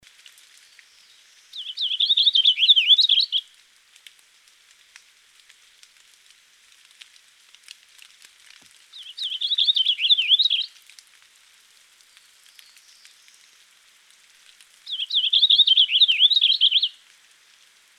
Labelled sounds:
Purple Finch (Haemorhous purpureus)
- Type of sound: song
- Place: Great SWamp NWR, Morris County, New Jersey, United States
- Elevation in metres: 70
- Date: 2000-05-17 09:20